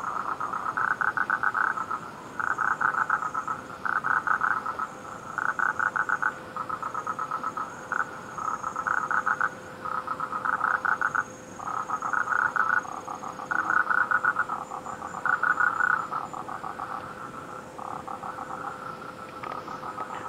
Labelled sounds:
Pepper Treefrog (Trachycephalus typhonius)